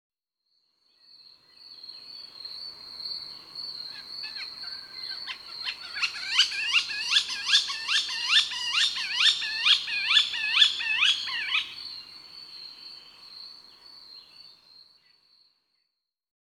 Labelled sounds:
Levant Sparrowhawk (Accipiter brevipes)
- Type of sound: song
- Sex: male
- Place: Popina, Sitovo, Silistra, Bulgaria
- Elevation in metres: 20
- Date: 2000-05-16 07:30